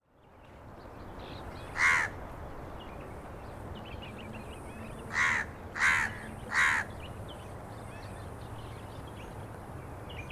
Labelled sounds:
House Crow (Corvus splendens)
- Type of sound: call
- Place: Lulu Island, Abu Dhabi, United Arab Emirates
- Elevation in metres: 0
- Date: 2019-11-16 07:30
- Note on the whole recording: Two cuts from same two or three birds calling from trees in centre of island - seemingly mobbing recordist